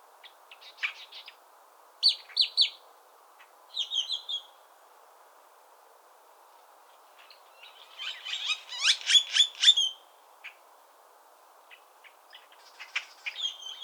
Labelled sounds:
Great-tailed Grackle (Quiscalus mexicanus)